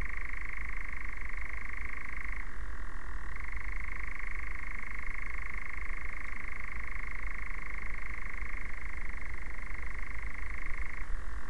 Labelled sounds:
European Nightjar (Caprimulgus europaeus)